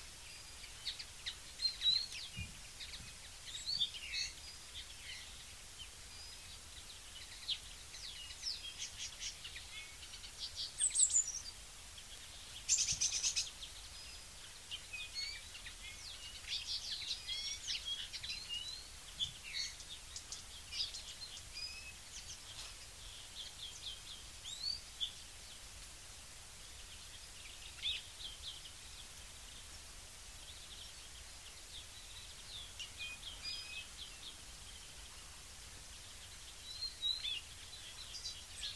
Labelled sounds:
Common Linnet (Linaria cannabina)